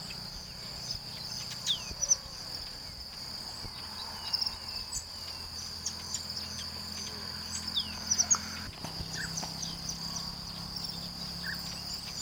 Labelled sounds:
Papyrus Canary (Crithagra koliensis)
- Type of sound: call
- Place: Kisumu Lake Victoria, Kenya
- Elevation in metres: 1100
- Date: 2023-04-15 09:30